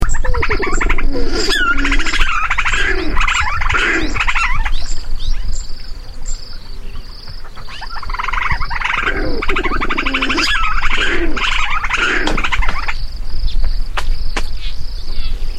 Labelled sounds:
Black Crake (Zapornia flavirostra)
- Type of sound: duet, song
- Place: Nylsvley Nature Reserve, South Africa
- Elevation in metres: 1110
- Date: 2009-12-21 10:44